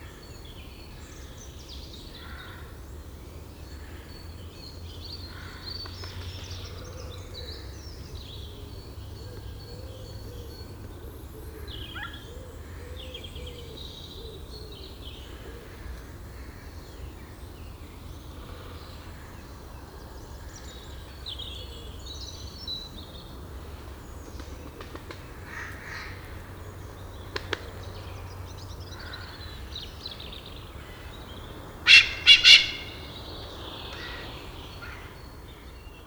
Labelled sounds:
Lady Amherst's Pheasant (Chrysolophus amherstiae)
- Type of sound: call